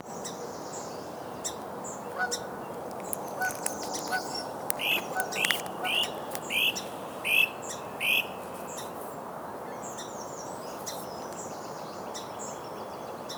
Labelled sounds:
Great Crested Flycatcher (Myiarchus crinitus)
- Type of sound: song
- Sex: male
- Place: Ottawa, Ottawa Division, Ontario, Canada
- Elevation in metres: 60
- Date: 2019-06-13 06:30
- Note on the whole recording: Recording high-pass filtered (250 Hz, 12db/Octave) and amplified to a peak amplitude of -3dB. Recorded using a Huawei P1 and RecForge